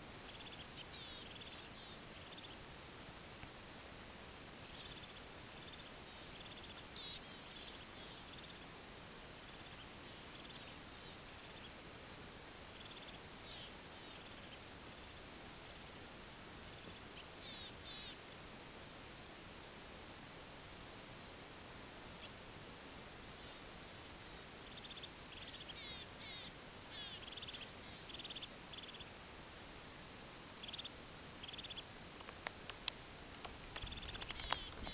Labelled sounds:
Willow Tit (Poecile montanus)
- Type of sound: call